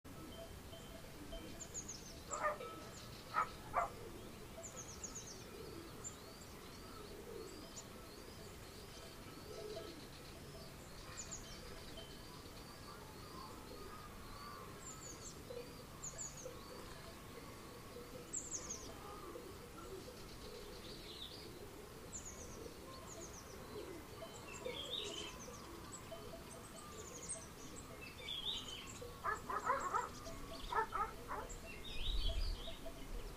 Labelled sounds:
Eurasian Blue Tit (Cyanistes caeruleus)
- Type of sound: call, song
- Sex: male
- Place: castillo de las guardas, sevilla, andalucía, Spain
- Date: 2014-10-03